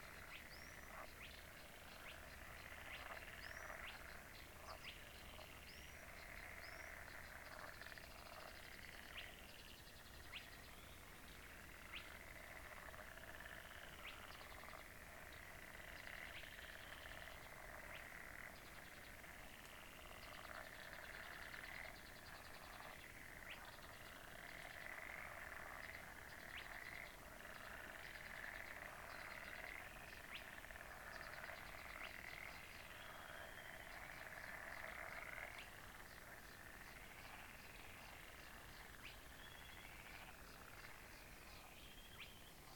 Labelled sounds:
Baillon's Crake (Zapornia pusilla)
- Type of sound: song